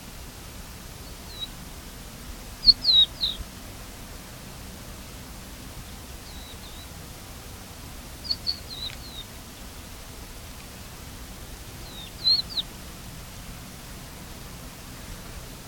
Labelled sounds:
Crested Lark (Galerida cristata)
- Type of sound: call